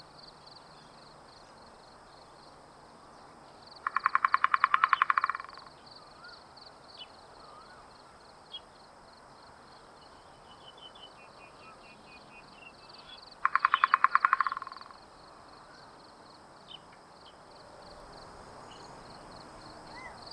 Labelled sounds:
Freckle-breasted Woodpecker (Dendrocopos analis)
- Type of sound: drumming, song
- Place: Bangkok, Krung Thep Maha Nakhon, Thailand
- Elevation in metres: 0
- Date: 2021-12-09 08:30